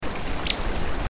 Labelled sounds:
Buff-winged Cinclodes (Cinclodes fuscus)
- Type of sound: alarm call
- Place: Valle Challhuaco, Bariloche (PN Nahuel Huapi), Río Negro, Argentina
- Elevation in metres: 1500
- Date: 2012-03-24
- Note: Figure 1b (Lopez-Lanus in press). C. l. BLL358/02